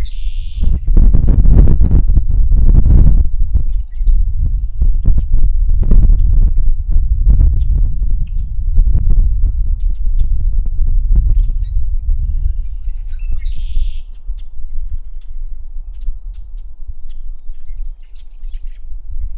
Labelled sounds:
Rusty Blackbird (Euphagus carolinus)
- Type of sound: song